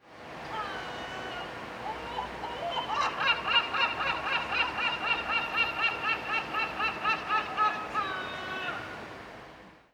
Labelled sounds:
Yellow-legged Gull (Larus michahellis)
- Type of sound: song
- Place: Marseille, Bouches-du-Rhône, Provence-Alpes-Côte d'Azur, France
- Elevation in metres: 40
- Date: 2016-05-16 16:00